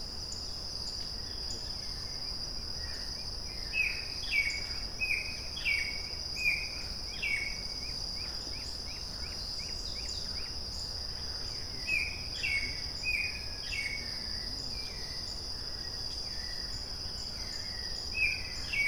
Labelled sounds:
Red-crowned Ant Tanager (Habia rubica)
- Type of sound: song